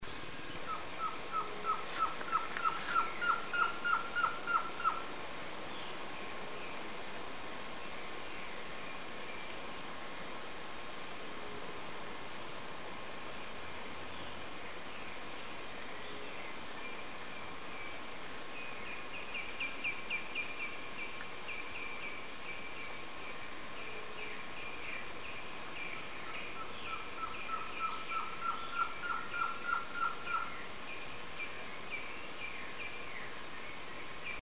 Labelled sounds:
Surucua Trogon (Trogon surrucura)
- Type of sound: song
- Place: Caxias do Sul, Rio Grande do Sul, Brazil
- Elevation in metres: 780